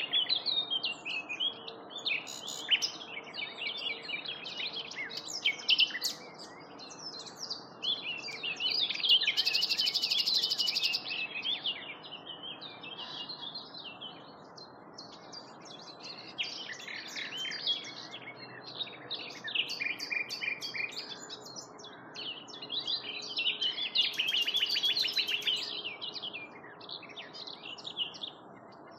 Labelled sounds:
Common Nightingale (Luscinia megarhynchos)
- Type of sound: song